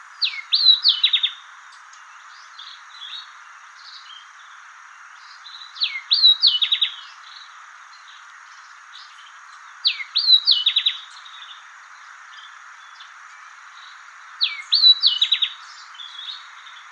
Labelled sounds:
Happy Wren (Pheugopedius felix)
- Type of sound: song
- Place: Cerro de San Juan (near Tepic), Tepic, Nayarit, Mexico
- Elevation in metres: 1000
- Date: 2019-10-01 09:00